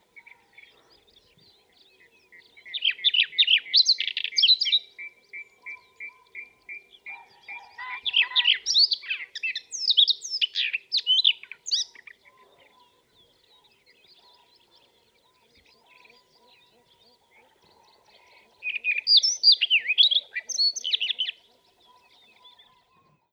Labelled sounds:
Siberian Rubythroat (Calliope calliope)
- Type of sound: song